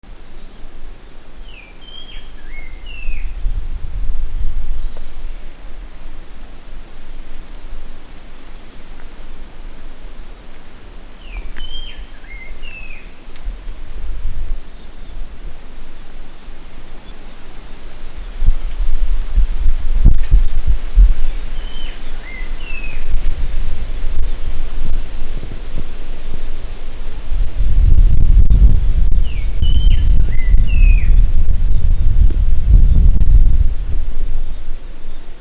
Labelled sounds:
Nava's Wren (Hylorchilus navai)
- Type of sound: song
- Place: Mexico Uxpanapa road km 35, Veracruz, Mexico
- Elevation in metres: 150
- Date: 2007-06-10 18:00